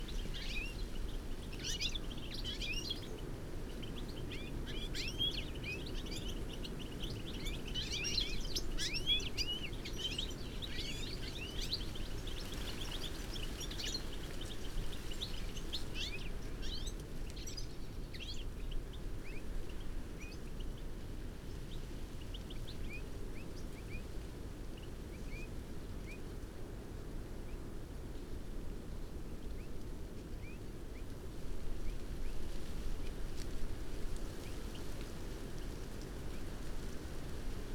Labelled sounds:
European Goldfinch (Carduelis carduelis)
- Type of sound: call
- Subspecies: britannica
- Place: Ryedale District (near West Lutton), North Yorkshire, England, United Kingdom
- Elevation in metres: 90
- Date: 2014-01-04 08:27